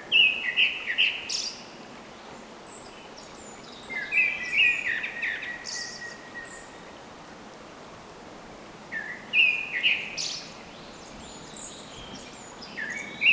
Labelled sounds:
Grey-backed Thrush (Turdus hortulorum)